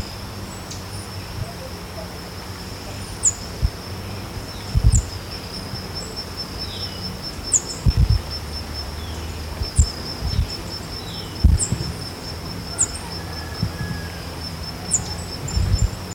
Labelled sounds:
Blue-browed Tanager (Tangara cyanotis)
- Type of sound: call